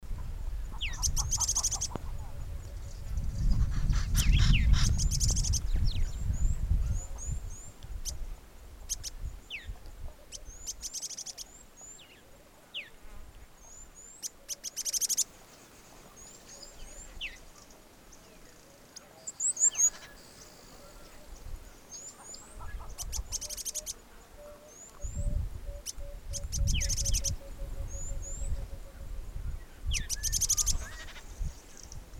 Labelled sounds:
Red-cheeked Cordon-bleu (Uraeginthus bengalus)
- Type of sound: call
- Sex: male
- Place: Melka Ghebdu, North Shewa, Amhara, Ethiopia
- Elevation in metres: 1400
- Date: 2015-01-06 14:50
- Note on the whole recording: Male feeding on the ground